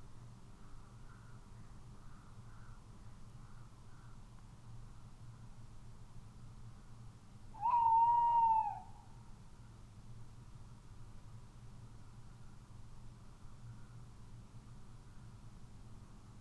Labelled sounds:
Tawny Owl (Strix aluco)
- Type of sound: call